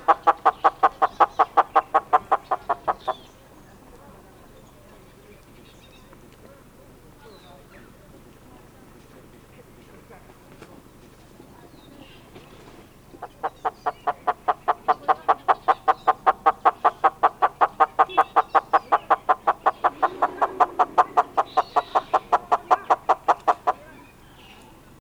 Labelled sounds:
Eastern Yellow-billed Hornbill (Tockus flavirostris)
- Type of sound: call